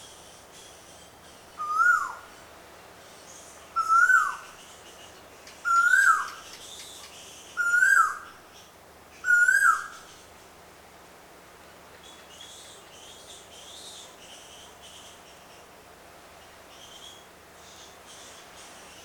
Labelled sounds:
Asian Koel (Eudynamys scolopaceus)
- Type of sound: call